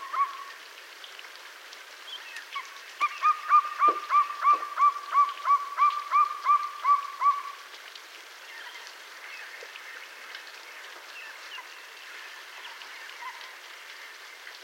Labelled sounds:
Golden Eagle (Aquila chrysaetos)